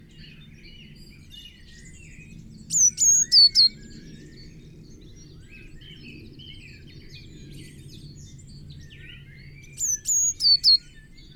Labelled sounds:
Eurasian Blue Tit (Cyanistes caeruleus)
- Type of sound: song
- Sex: male
- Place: Ryedale District (near Helperthorpe), North Yorkshire, England, United Kingdom
- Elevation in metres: 80
- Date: 2013-05-04 04:50
- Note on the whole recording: Blue tit song ... not filtered ... parabolic ... background noise from jet